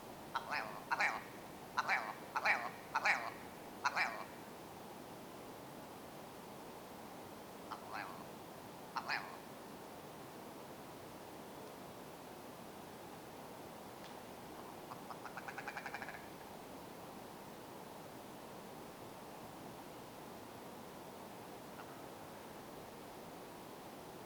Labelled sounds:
Willow Ptarmigan (Lagopus lagopus)
- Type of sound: song